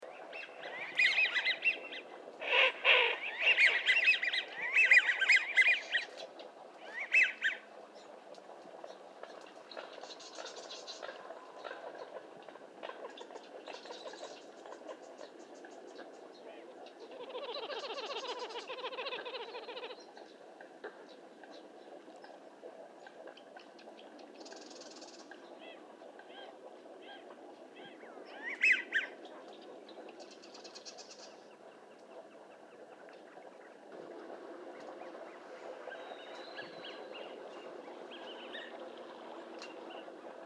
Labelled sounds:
American Wigeon (Mareca americana)
- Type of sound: call
- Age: adult
- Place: San Bernardino National Wildlife Refuge, Cochise County, Arizona, United States
- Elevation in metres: 1100
- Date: 2019-10-22 07:01
- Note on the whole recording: multiple birds, apparent courting at wintering location?; two main periods, at the start and after 1:32, both times with some growling type calls